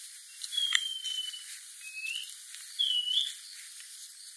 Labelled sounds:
Brown-winged Schiffornis (Schiffornis turdina)
- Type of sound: song
- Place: Cristalino Jungle Lodge, MT, Brazil
- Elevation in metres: 260
- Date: 2018-08-23 09:00